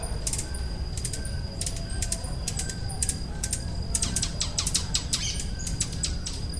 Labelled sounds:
Fork-tailed Woodnymph (Thalurania furcata)
- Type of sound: call, flight call
- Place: Reserva do Setor Sítio de Recreio Caraíbas-Goiânia, Goiás, Brazil
- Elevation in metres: 750
- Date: 2024-03-16 6:45